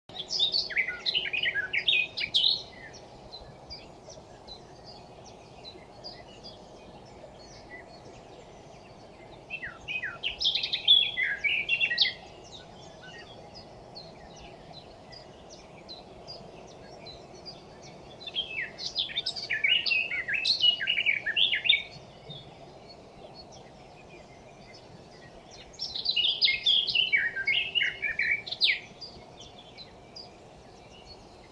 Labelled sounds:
Garden Warbler (Sylvia borin)
- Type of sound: song
- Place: Brandenburg (near Heidesee), Brandenburg, Germany
- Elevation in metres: 40
- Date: 2017-05-10 05:08